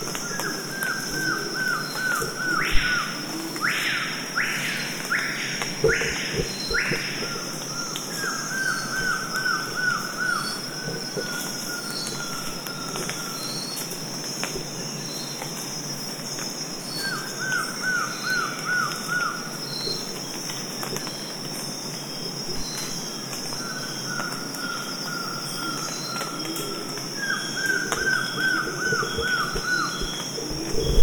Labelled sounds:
Black-throated Trogon (Trogon rufus)
- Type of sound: song